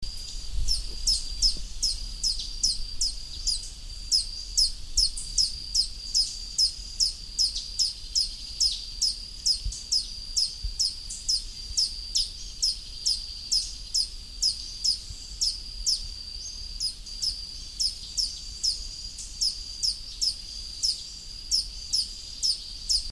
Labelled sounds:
Scale-throated Hermit (Phaethornis eurynome)
- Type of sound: call
- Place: Reserva Biológica Estadual da Canela Preta, Botuverá Santa Catarina, Brazil
- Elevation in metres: 600
- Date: 2010-04-01 08:00